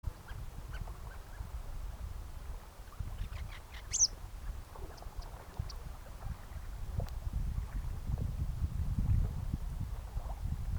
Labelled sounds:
Western Yellow Wagtail (Motacilla flava)
- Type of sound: call
- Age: adult
- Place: Tonya Avangardnaya, Kamyzyaksky District, Astrakhan Oblast, Russian Federation
- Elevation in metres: -30
- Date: 2023-09-09 08:00